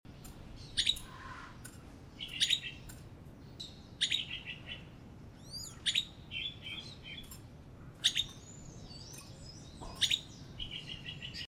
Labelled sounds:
Streaked Flycatcher (Myiodynastes maculatus)
- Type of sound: call
- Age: adult
- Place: São Paulo, São Paulo, São Paulo, Brazil
- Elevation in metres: 800
- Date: 2021-09-13 09:00
- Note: Recorded with a Zoom H1n Handy Recorder. Bird was in mid-canopy